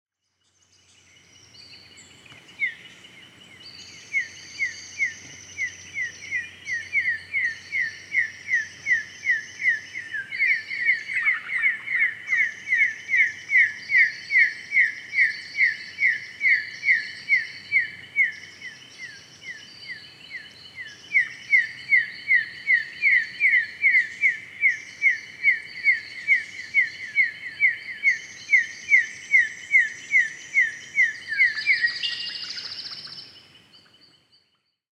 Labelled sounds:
White-naped Honeyeater (Melithreptus lunatus)
- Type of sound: call
- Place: Mummel Gulf National Park, New South Wales, Australia
- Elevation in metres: 1200
- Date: 2020-06-25 09:00